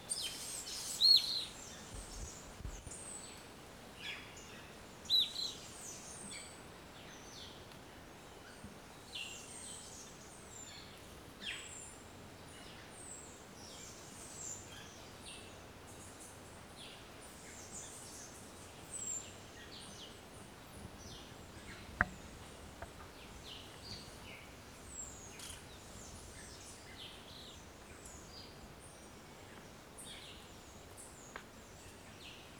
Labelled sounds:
Caribbean Elaenia (Elaenia martinica)
- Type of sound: call
- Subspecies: martinica
- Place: Saba, Netherlands
- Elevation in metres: 480
- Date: 2013-02-18 08:00